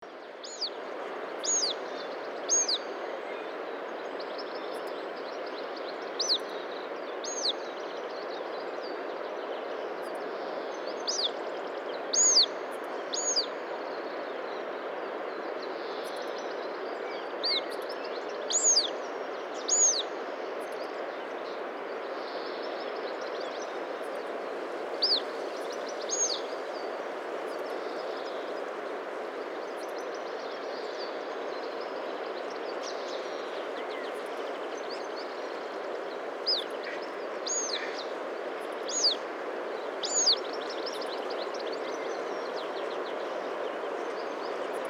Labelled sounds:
Swamp Harrier (Circus approximans)
- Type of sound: call
- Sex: female
- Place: Christchurch, Christchurch City, Canterbury, New Zealand
- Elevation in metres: 0
- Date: 2013-10-19 17:30